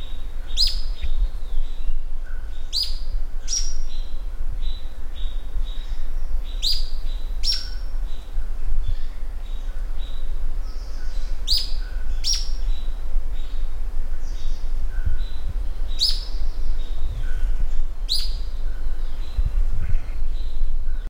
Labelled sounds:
Lesser Woodcreeper (Xiphorhynchus fuscus)
- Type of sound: call